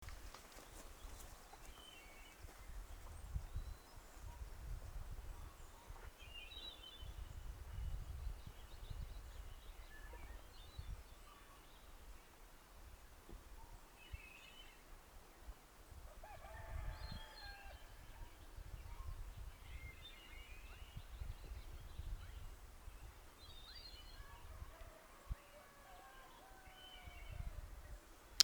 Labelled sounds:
Ruddy-capped Nightingale-Thrush (Catharus frantzii)
- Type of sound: song
- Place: Chelemha Private Reserve, Alta Verapaz, Guatemala
- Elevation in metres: 2140
- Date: 2015-03-19 06:15
- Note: Rooster crows in background